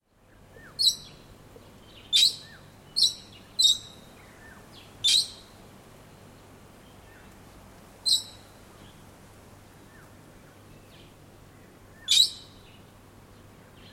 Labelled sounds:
Brown-headed Parrot (Poicephalus cryptoxanthus)
- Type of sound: call
- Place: Satara Camp, Kruger National Park (near Kruger Park), Ehlanzeni, Mpumalanga, South Africa
- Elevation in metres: 280
- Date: 2017-04-01 16:00
- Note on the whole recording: Calling from tall trees in grassy area of campsite; different individual from that featured in XC368173